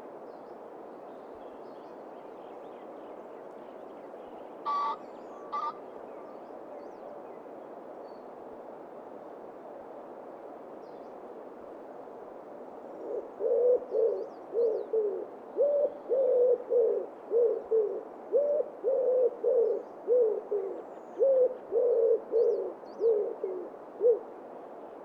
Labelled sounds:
Common Wood Pigeon (Columba palumbus)
- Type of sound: song